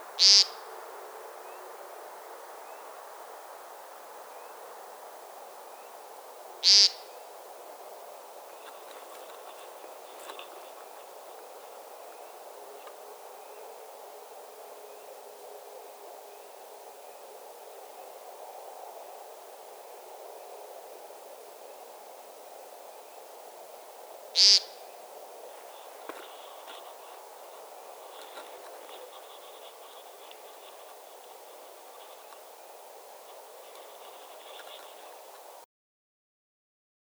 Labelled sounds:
American Woodcock (Scolopax minor)
- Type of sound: call